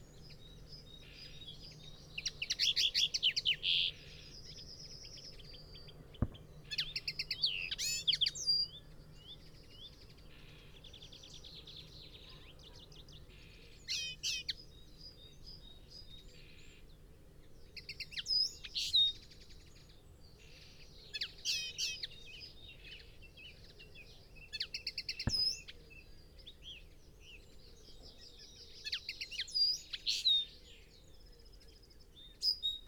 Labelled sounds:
Common Linnet (Linaria cannabina)